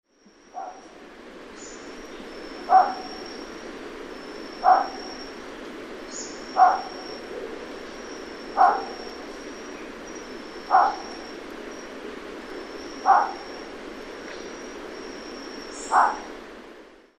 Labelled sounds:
Golden Fruit Dove (Ptilinopus luteovirens)
- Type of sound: song
- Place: FEA Tower Trail, Colo y Suva, Viti Levu, Fiji
- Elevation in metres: 280
- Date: 2012-06-23 11:05
- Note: Incomplete series of calls.Recording equipment: Telinga pro 7 stereo dat mic, sound devices 702